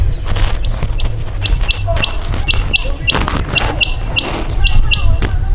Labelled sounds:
Harlequin Quail (Coturnix delegorguei)
- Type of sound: song
- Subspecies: histrionica
- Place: Mé-Zóchi, São Tomé, Sao Tome
- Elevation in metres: 650
- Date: 2016-08-15 16:00